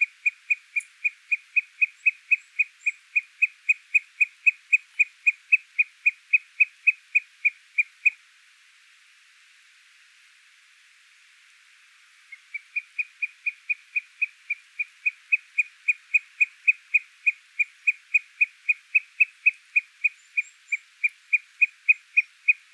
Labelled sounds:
Rufous-bellied Bush Tyrant (Myiotheretes fuscorufus)
- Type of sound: call